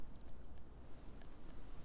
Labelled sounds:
Lapland Longspur (Calcarius lapponicus)
- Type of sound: flight call
- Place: Carolles, Manche, Normandie, France
- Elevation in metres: 40
- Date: 2019-10-30 09:30
- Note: En migration active